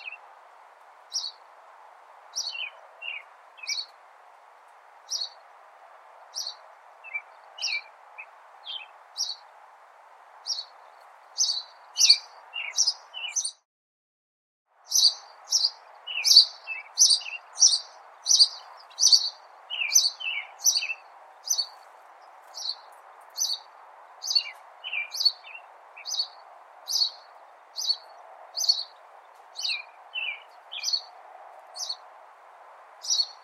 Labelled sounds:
House Sparrow (Passer domesticus)
- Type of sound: song